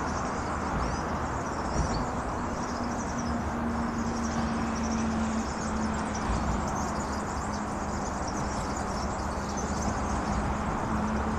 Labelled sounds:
European Serin (Serinus serinus)
- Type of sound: song